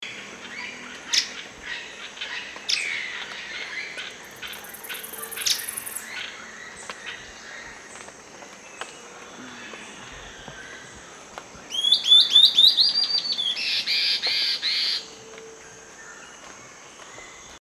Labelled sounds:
Bicolored Antbird (Gymnopithys bicolor)
- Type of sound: call, song
- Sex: male
- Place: Rincon, Osa, Puntarenas, Costa Rica
- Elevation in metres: 10
- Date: 2019-07-27 06:00